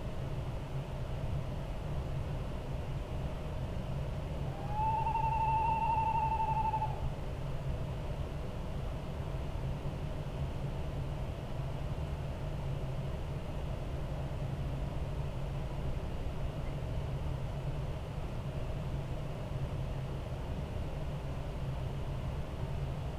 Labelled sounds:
Tawny Owl (Strix aluco)
- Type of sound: call